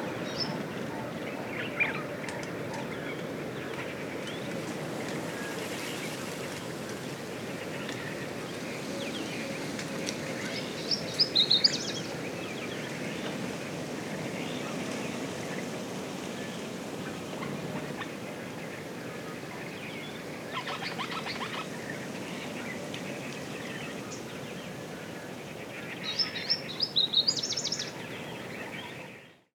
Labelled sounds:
White-bellied Sunbird (Cinnyris talatala)
- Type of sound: song